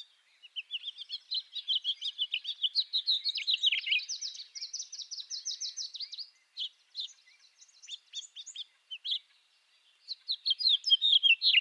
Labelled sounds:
House Finch (Haemorhous mexicanus)